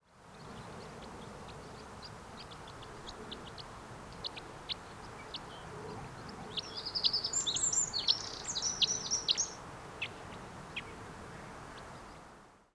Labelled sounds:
Red Crossbill (Loxia curvirostra)
- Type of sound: flight call
- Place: Harden Quarries, Penistone, South Yorkshire, England, United Kingdom
- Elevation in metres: 400
- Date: 2023-09-22 07:40